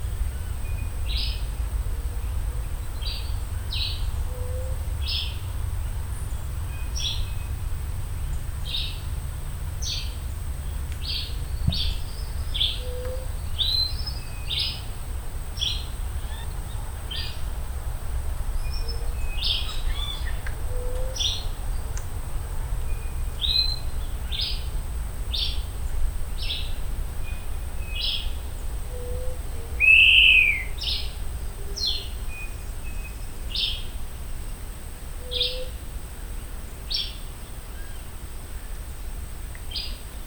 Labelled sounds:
Yellow-green Vireo (Vireo flavoviridis)
- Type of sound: song